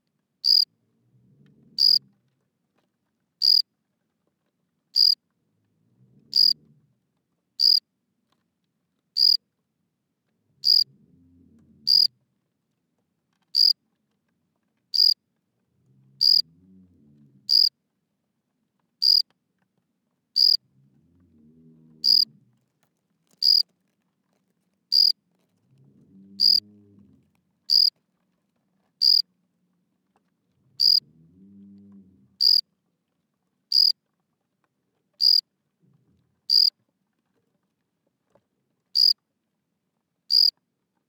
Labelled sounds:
Gryllus assimilis
- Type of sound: calling song
- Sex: male
- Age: adult
- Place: Kralendijk, Bonaire, Netherlands
- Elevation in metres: 2
- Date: 2022-11-26
- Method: studio recording